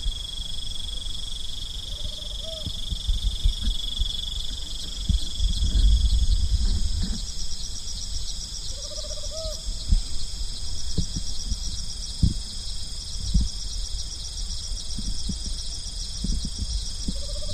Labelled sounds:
Tropical Screech Owl (Megascops choliba)
- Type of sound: song